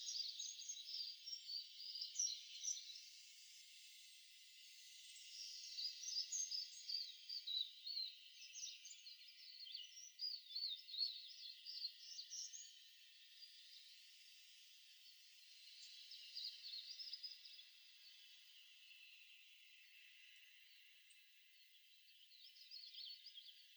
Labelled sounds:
Townsend's Warbler (Setophaga townsendi)